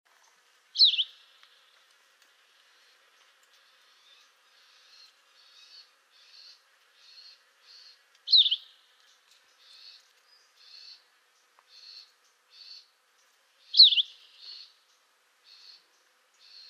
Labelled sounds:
Painted Whitestart (Myioborus pictus)
- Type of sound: call
- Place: Minas Nuevas, Álamos, Sonora, Mexico
- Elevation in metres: 500
- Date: 2014-12-22 09:41
- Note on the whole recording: Arroyo Aquamarina; different individual (No 2) from recorded before; wintering bird